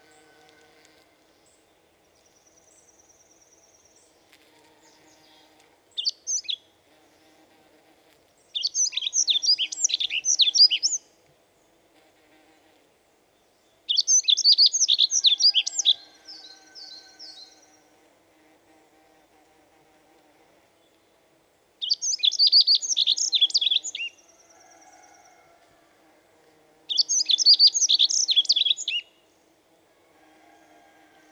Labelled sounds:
Yellow-throated Bunting (Emberiza elegans)